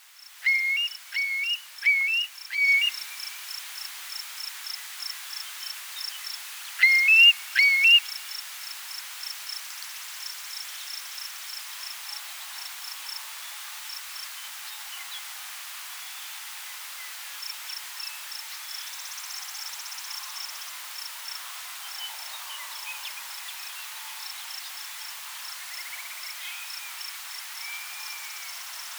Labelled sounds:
Long-billed Curlew (Numenius americanus)
- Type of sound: call, song
- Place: Juniper Flat Road, Maupin, Wasco County, Oregon, United States
- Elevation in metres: 500
- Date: 2021-05-23 09:49